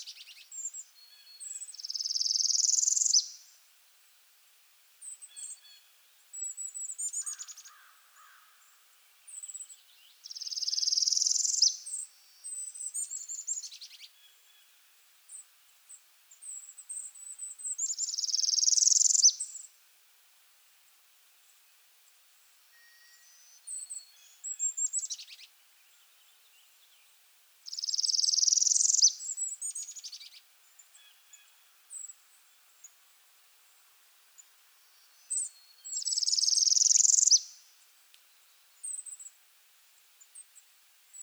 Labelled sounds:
Northern Parula (Setophaga americana)
- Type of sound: song